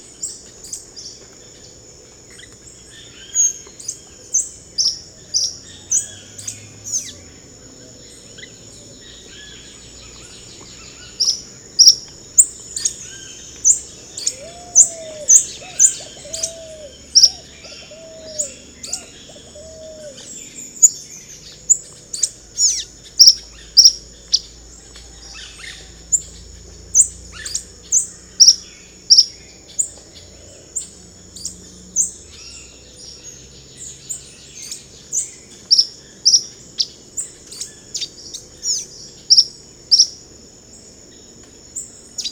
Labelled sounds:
Scaly-breasted Hummingbird (Phaeochroa cuvierii)
- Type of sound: song